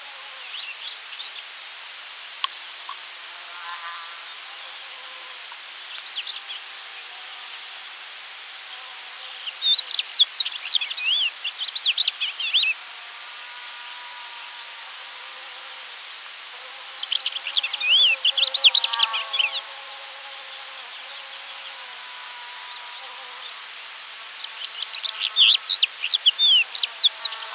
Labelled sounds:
Thekla's Lark (Galerida theklae)